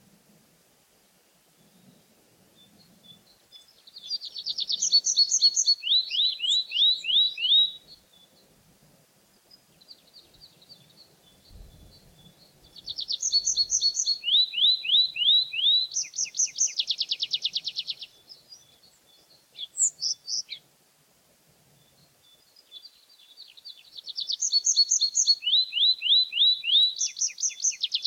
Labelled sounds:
Semicollared Flycatcher (Ficedula semitorquata)
- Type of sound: song